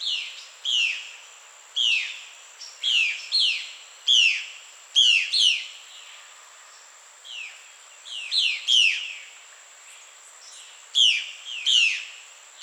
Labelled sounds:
Violaceous Jay (Cyanocorax violaceus)
- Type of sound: song